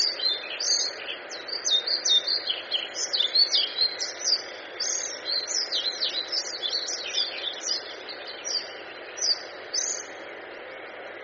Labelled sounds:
European Pied Flycatcher (Ficedula hypoleuca)
- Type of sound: song